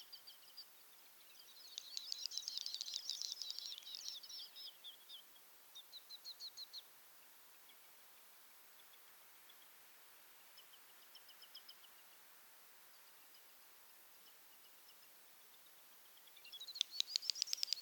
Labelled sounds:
Great Snipe (Gallinago media)
- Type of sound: song